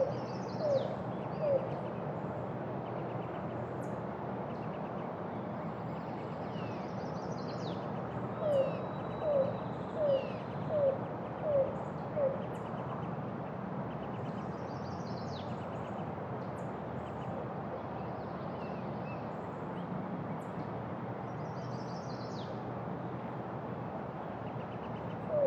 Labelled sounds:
Yellow-billed Cuckoo (Coccyzus americanus)
- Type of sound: song